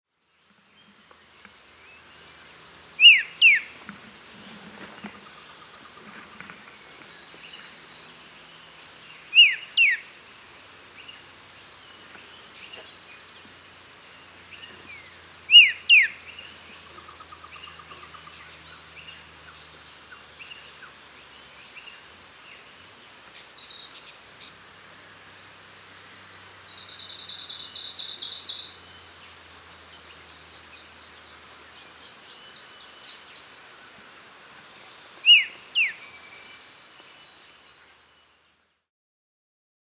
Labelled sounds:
Dusky Robin (Melanodryas vittata)
- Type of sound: call, flight call
- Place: Eugenana, Devonport City Council, Tasmania, Australia
- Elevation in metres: 30
- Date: 2019-09-10 09:30